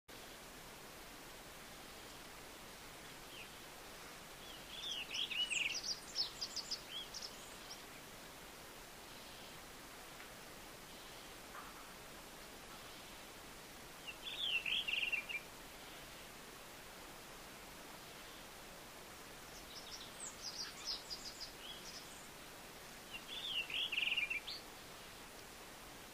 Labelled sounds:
Blue Rock Thrush (Monticola solitarius)
- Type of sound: song
- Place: ruta del agua, guillena, sevilla, andalucía, Spain
- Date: 2015-06-03